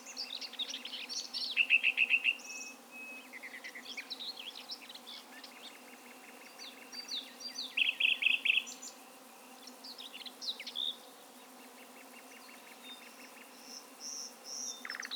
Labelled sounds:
Common Nightingale (Luscinia megarhynchos)
- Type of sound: song